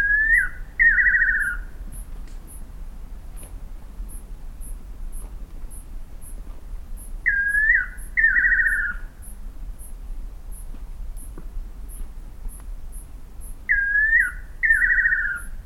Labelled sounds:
Black-shouldered Nightjar (Caprimulgus nigriscapularis)
- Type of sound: song